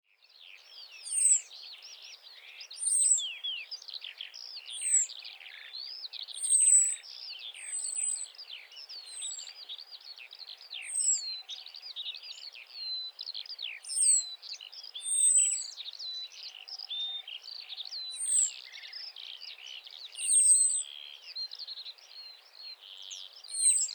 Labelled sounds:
Yellowhammer (Emberiza citrinella)
- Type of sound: alarm call
- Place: Gmina Szreńsk (near Przychód), mławski, mazowieckie, Poland
- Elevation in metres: 110
- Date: 2015-05-24 10:00